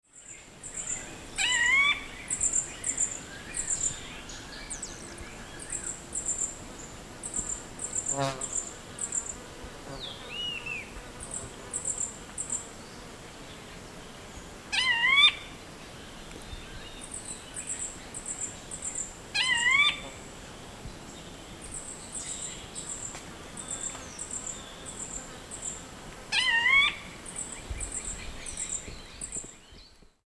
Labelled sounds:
Spectacled Thrush (Turdus nudigenis)
- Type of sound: call
- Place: Tonate-Macouria, Pripris Maillard, French Guiana
- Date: 2010-10-28